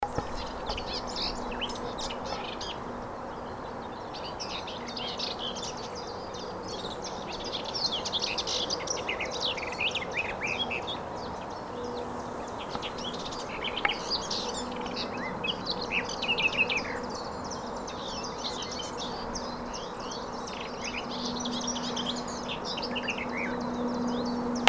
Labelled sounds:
Garden Warbler (Sylvia borin)
- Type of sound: song
- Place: Hamme, Oost-Vlaanderen, Vlaams Gewest, Belgium
- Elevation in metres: 0
- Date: 2015-04-26 13:30
- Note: in willow vegetation on a riverbank